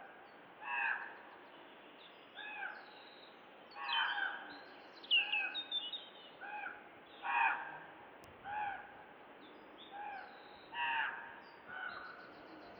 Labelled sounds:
Northern Raven (Corvus corax)
- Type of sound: begging call